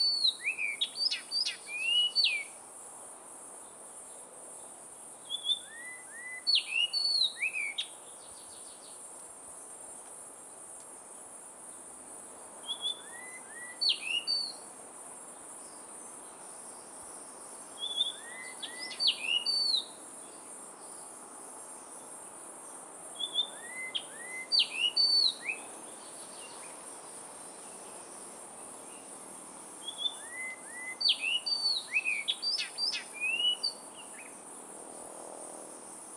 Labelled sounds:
Mountain Yellow Warbler (Iduna similis)
- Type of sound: song